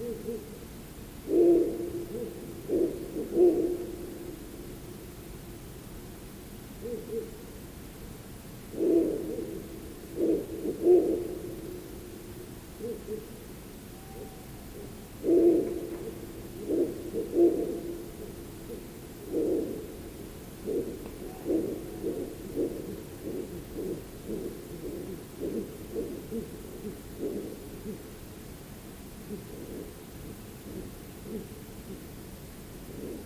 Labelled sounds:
Ural Owl (Strix uralensis)
- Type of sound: song